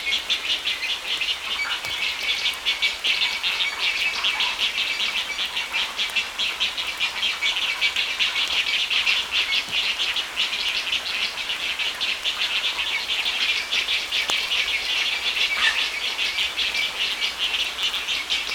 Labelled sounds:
Grey Heron (Ardea cinerea)